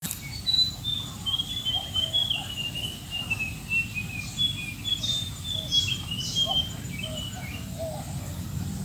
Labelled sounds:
Mangrove Gerygone (Gerygone levigaster)
- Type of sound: song
- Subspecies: levigaster
- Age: adult
- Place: Coconut Grove, City of Darwin, Northern Territory, Australia
- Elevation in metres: 10
- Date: 2023-03-31 18:09